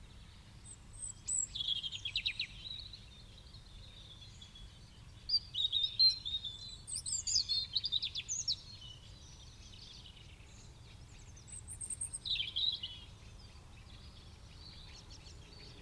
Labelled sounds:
European Robin (Erithacus rubecula)